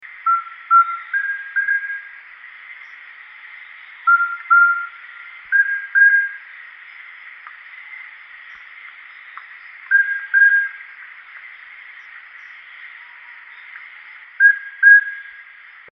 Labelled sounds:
Mountain Scops Owl (Otus spilocephalus)
- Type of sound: song
- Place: Cuc Phuong National Park, Vietnam
- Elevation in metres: 500
- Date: 2010-03-19